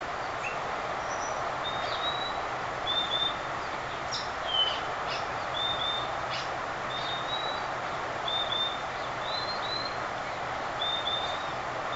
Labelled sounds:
Trinidad Euphonia (Euphonia trinitatis)
- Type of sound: song
- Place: Bachaquero, Venezuela
- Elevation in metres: 0
- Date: 2011-03-14 10:00